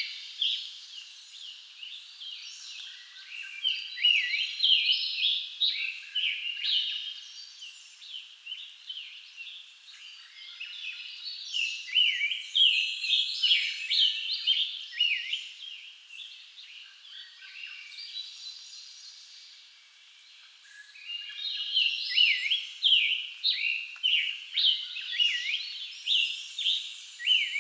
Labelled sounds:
Scarlet Tanager (Piranga olivacea)
- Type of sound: song